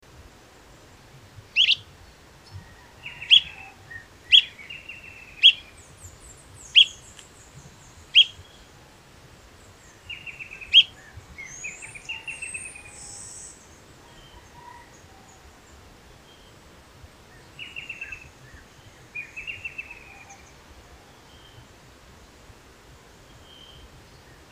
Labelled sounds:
Olive-chested Flycatcher (Myiophobus cryptoxanthus)
- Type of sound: call?
- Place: La Guatemala, along the Rio Zuñag, Tungurahua, Ecuador
- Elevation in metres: 1250
- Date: 2010-08-06 07:00